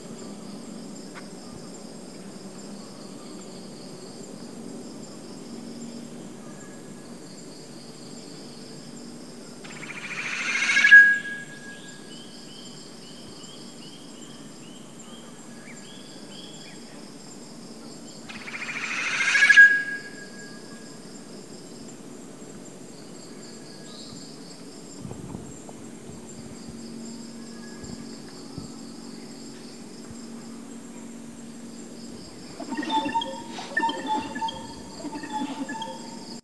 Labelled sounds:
Malayan Black Magpie (Platysmurus leucopterus)